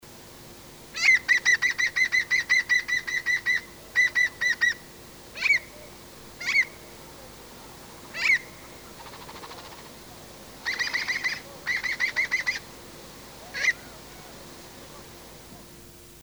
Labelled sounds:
Andean Flicker (Colaptes rupicola)
- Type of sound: call
- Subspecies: puna
- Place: Cusco: above Cusco town, Peru
- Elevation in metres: 3650
- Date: 1983-07-03